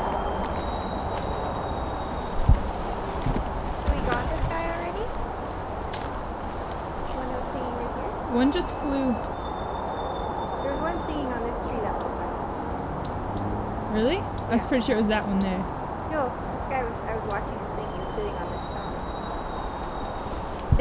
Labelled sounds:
White-throated Sparrow (Zonotrichia albicollis)
- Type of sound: song